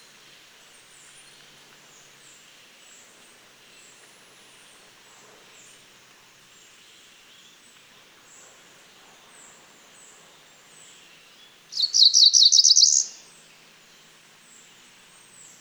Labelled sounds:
Cerulean Warbler (Setophaga cerulea)
- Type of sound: song